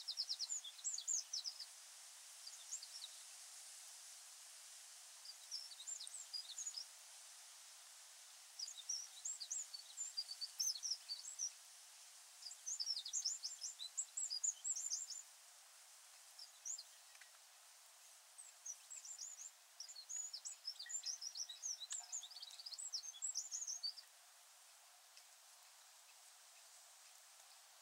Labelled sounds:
Eurasian Wren (Troglodytes troglodytes)